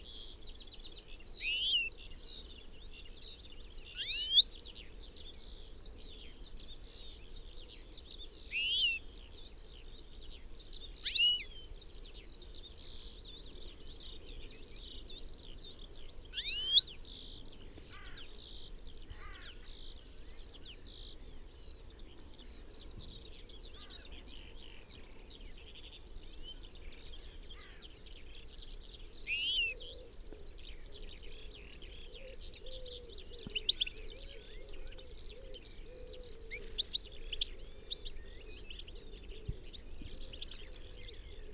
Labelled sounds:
European Goldfinch (Carduelis carduelis)